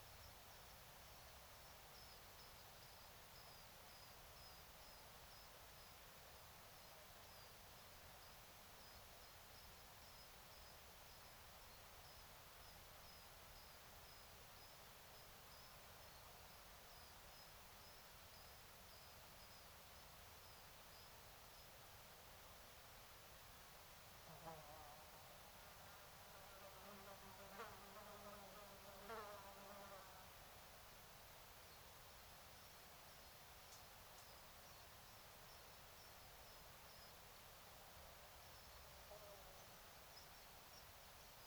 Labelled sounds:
White-rumped Swift (Apus caffer)